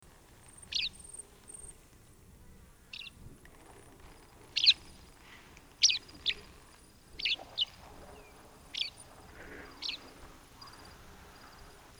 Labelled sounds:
Tawny Pipit (Anthus campestris)
- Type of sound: call
- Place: Aledeghe WIldlife Reserve, Ethiopia
- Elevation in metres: 800
- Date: 2014-12-23 07:45
- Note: calls from a bird flushing at close range off of an open, overgrazed plain